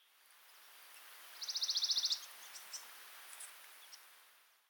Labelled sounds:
Western Bonelli's Warbler (Phylloscopus bonelli)
- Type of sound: song
- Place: Lompoul, Louga Region, Senegal
- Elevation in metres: 20
- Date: 2019-12-01 07:30